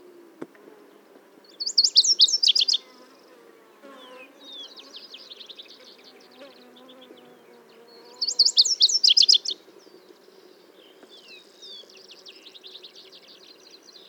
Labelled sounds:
Lazuli Bunting (Passerina amoena)
- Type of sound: song